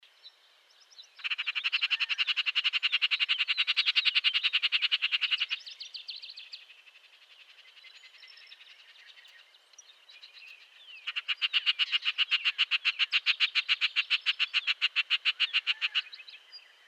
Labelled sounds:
Bullock's Oriole (Icterus bullockii)
- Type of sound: call, dawn song
- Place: Portal, Arizona, United States
- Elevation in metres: 1400
- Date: 2015-06-15 04:55
- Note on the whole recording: adult male singing from low in mesquites outside the riparian; this is No 1 in the system I have been using, with No 2 singing about 60 degrees off mic; mixture of rattles, songs like day songs, and soft, intricate notes of dawn song